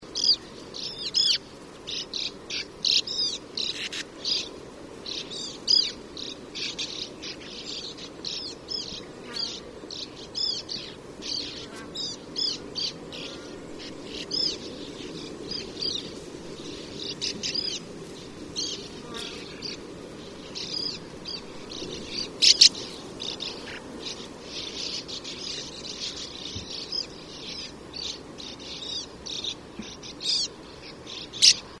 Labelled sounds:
Sand Martin (Riparia riparia)
- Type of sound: flight call
- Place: Flix, La Ribera d'Ebre, Catalunya, Spain
- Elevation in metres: 40
- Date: 2021-07-25 10:00